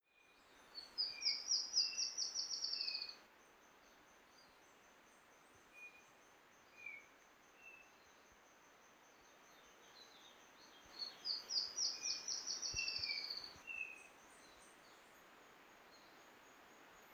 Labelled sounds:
Dot-winged Antwren (Microrhopias quixensis)
- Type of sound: song
- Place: Esquipulas, Quepos. Puntarenas, Costa Rica
- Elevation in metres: 260
- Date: 2020-04-19 08:30